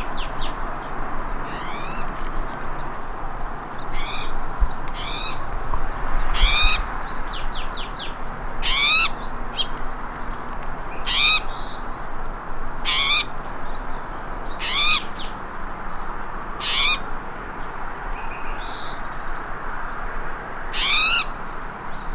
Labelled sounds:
Spotted Towhee (Pipilo maculatus)
- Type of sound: call